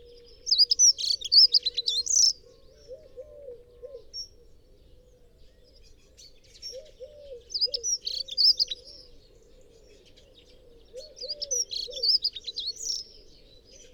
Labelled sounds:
Dunnock (Prunella modularis)
- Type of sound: song